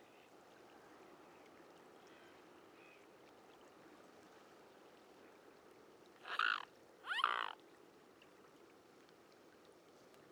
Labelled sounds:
Mute Swan (Cygnus olor)
- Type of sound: call